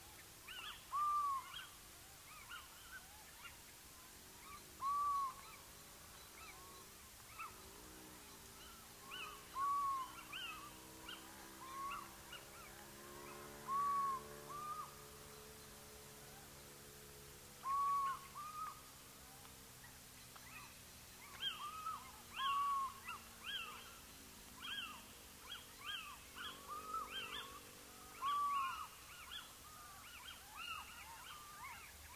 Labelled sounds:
Little Owl (Athene noctua)